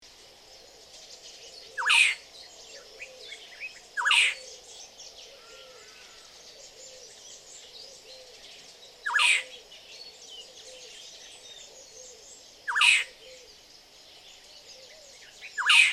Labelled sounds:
Black-headed Gonolek (Laniarius erythrogaster)
- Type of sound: duet, song
- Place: Speke Bay Lodge, Tanzania
- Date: 2007-04-09